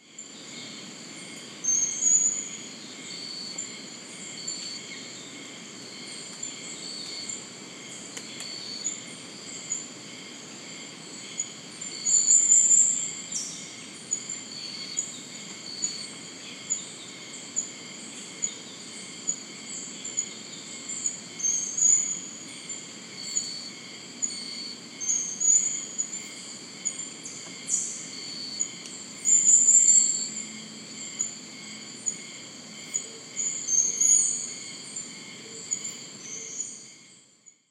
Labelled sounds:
Great Hanging Parrot (Loriculus stigmatus)
- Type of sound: call
- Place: Sulawesi: Tangkoko lowlands, Indonesia
- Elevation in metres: 30
- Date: 2018-05-02 09:30